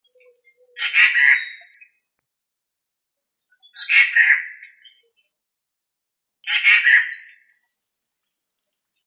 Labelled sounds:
Grey Treepie (Dendrocitta formosae)
- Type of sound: call
- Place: Yingjiang, Dehong, Yunnan, China
- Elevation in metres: 700
- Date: 2019-05-10 07:00